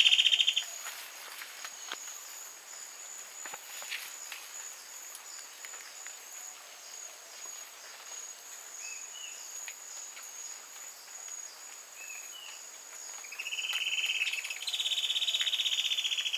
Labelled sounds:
Chestnut-belted Gnateater (Conopophaga aurita)
- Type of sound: call